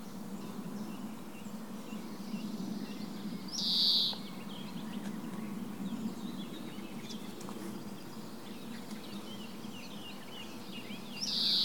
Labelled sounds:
European Greenfinch (Chloris chloris)
- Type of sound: song